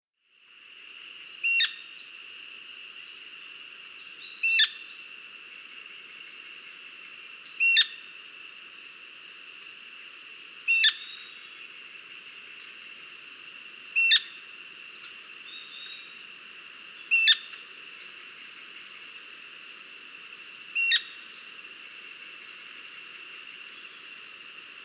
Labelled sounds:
Northern Royal Flycatcher (Onychorhynchus mexicanus)
- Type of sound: call
- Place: Carara NP area, Puntarenas, Costa Rica
- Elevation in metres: 10
- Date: 2010-03-23 09:00